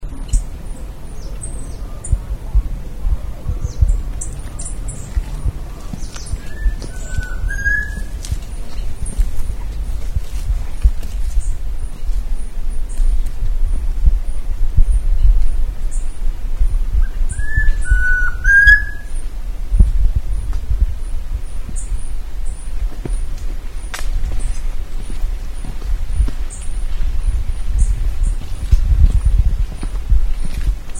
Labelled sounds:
Chestnut-crowned Antpitta (Grallaria ruficapilla)
- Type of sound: song
- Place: Parque Natural Chicaque, Colombia
- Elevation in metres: 2500
- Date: 2008-12-26 09:00